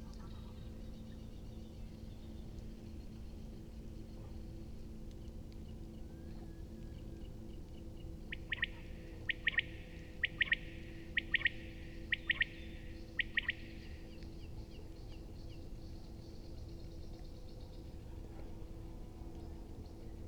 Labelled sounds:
Common Quail (Coturnix coturnix)
- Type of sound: song